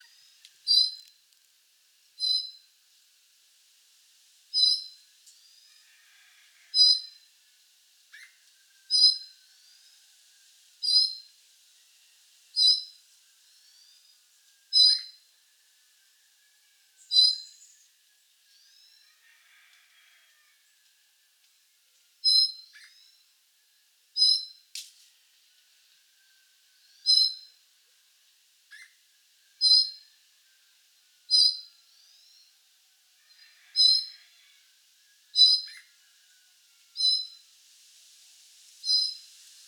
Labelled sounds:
Brown-backed Solitaire (Myadestes occidentalis)
- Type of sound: call
- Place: Santo Domingo Ocotitlán, Tepoztlán, Morelos, Mexico
- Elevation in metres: 2100
- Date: 2021-12-11 06:30